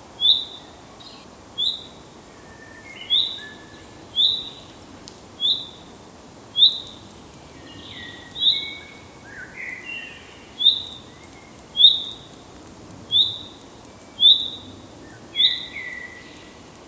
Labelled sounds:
Common Chaffinch (Fringilla coelebs)
- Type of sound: call